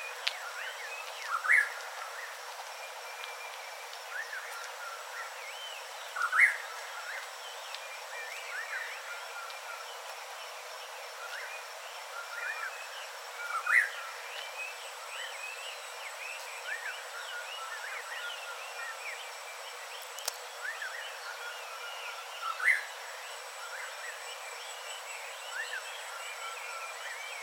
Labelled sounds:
Grey-sided Scimitar Babbler (Erythrogenys swinhoei)
- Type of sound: song